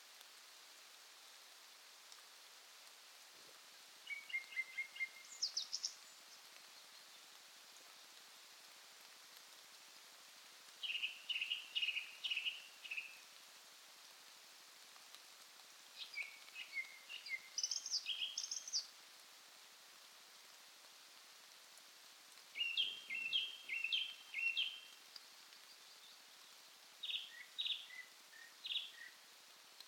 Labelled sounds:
Song Thrush (Turdus philomelos)
- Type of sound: song